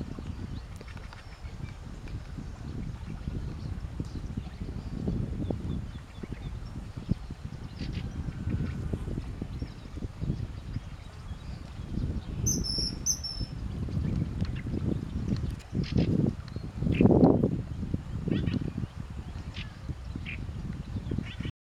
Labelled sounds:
Common Kingfisher (Alcedo atthis)
- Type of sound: flight call